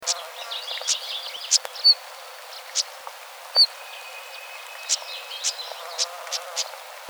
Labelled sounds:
Siberian Stonechat (Saxicola maurus)
- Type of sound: call
- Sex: male
- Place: nr Wanmu Dujuanyan, east of Lijiang, Yunnan, China
- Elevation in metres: 2700
- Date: 2012-06-10 12:30
- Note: Same bird as on XC111193, giving two different call types